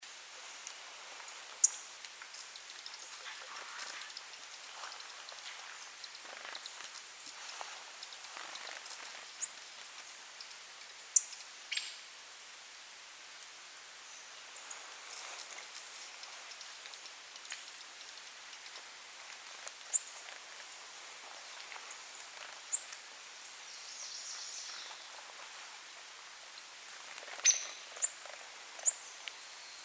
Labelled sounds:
Orange-crowned Warbler (Leiothlypis celata)
- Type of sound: call
- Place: Cerro San Felipe, Oaxaca, Mexico
- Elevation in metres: 2900
- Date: 2016-01-19 14:00
- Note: Natural foraging and flight notes from a bird that was within 1m of the ground in open understory of pine-oak-dougfir forest